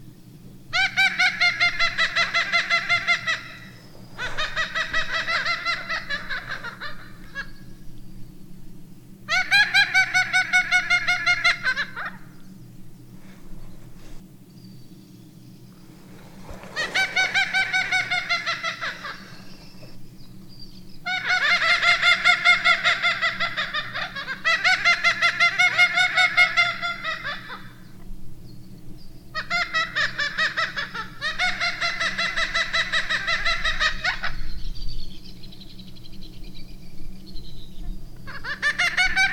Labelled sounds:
Maroon-fronted Parrot (Rhynchopsitta terrisi)
- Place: El Hondable nesting cliffs, Nuevo León, Mexico
- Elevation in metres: 2400
- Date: 2022-03-25 08:00